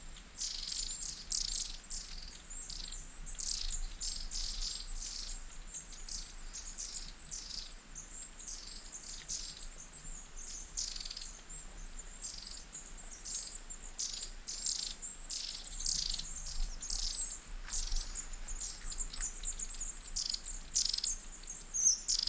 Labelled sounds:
Long-tailed Tit (Aegithalos caudatus)